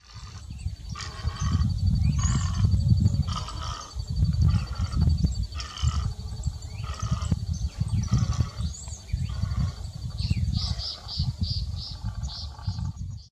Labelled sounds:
Great Egret (Ardea alba)
- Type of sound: song
- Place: Chapicuí-Departamento de Paysandú, Uruguay
- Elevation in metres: 40
- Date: 2020-05-18 08:30